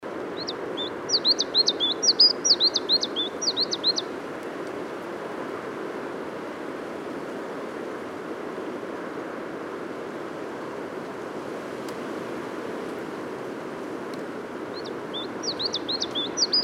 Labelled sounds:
Common Chiffchaff (Phylloscopus collybita)
- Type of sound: aberrant, song
- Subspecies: tristis
- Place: Kogan, Kazakhstan
- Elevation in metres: 376
- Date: 2011-05-05 15:05